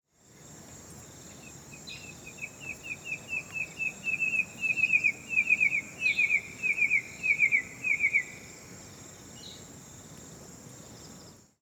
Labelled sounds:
Red-crested Korhaan (Lophotis ruficrista)
- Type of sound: song
- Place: Manyeleti Game Reserve, South Africa
- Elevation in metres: 360
- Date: 2023-08-31 18:30